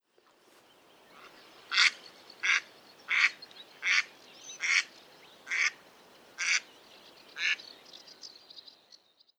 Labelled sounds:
Mallard (Anas platyrhynchos)
- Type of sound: flight call
- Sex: female
- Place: Palupõhja, Puhja Parish, Tartu maakond, Estonia
- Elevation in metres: 40
- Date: 2021-06-16 06:00